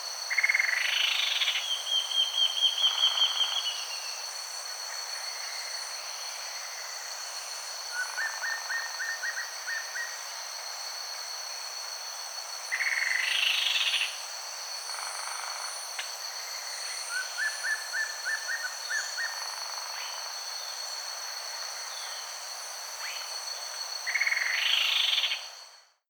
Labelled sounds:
Rusty-winged Antwren (Herpsilochmus frater)
- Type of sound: song
- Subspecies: frater
- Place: Napo: V.Sumaco: 1 km S "Wild Sumaco Lodge", Ecuador
- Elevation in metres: 1500
- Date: 2017-10-19 08:30